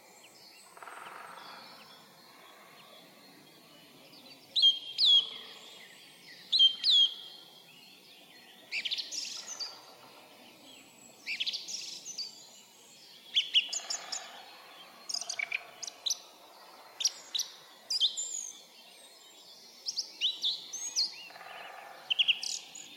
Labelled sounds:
Song Thrush (Turdus philomelos)
- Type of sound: call